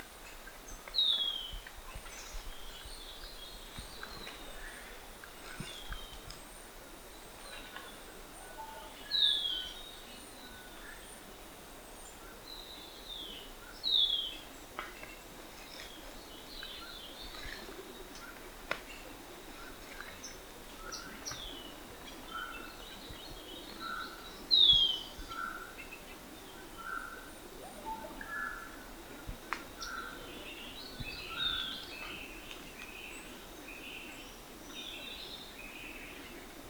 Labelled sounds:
Golden-faced Tyrannulet (Zimmerius chrysops)
- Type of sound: call
- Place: Finca Buenos Aires, Vereda Los Alpes, Recetor, Casanare, Colombia
- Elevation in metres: 2050
- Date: 2015-04-11 06:55